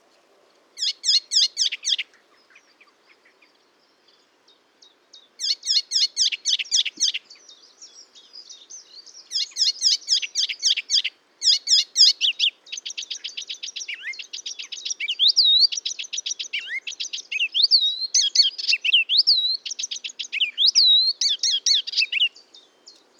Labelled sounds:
Icterine Warbler (Hippolais icterina)
- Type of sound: song